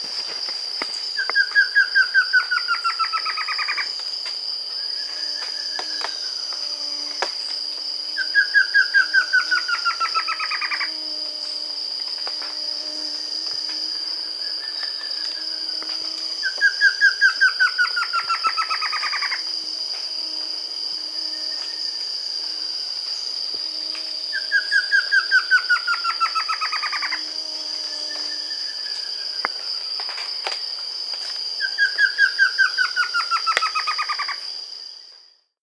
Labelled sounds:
Plain Antvireo (Dysithamnus mentalis)
- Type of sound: song
- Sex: male
- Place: RNA Arrierito Antioqueño, Anorí, Antioquia, Colombia
- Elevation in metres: 1800
- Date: 2020-03-11 08:00